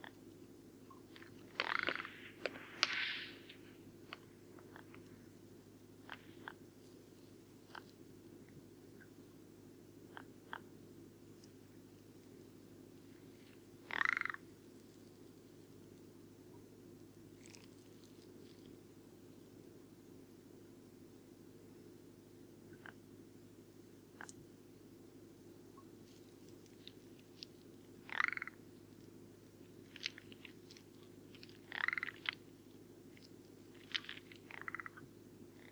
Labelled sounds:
Rock Ptarmigan (Lagopus muta)